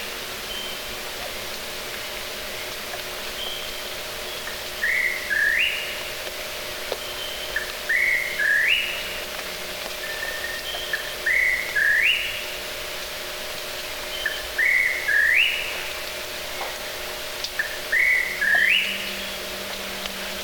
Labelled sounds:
Dusky Nightjar (Antrostomus saturatus)
- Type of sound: song